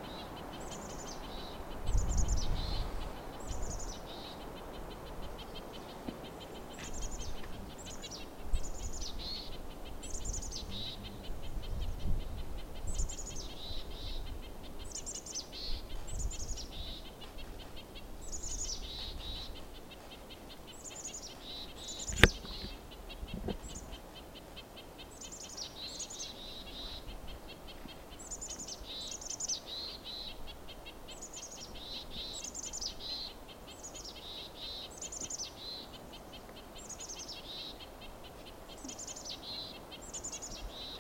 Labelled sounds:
Mountain Chickadee (Poecile gambeli)
- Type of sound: call